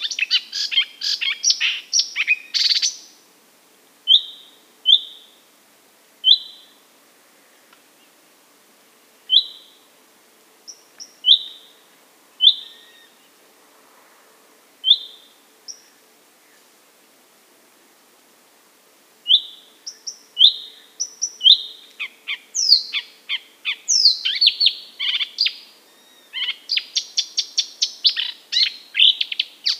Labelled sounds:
Marsh Warbler (Acrocephalus palustris)
- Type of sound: song